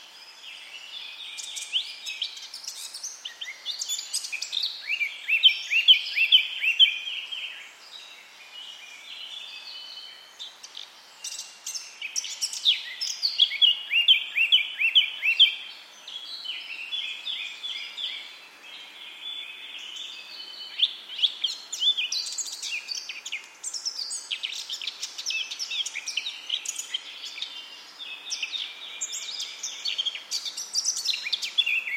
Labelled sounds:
Eurasian Blackcap (Sylvia atricapilla)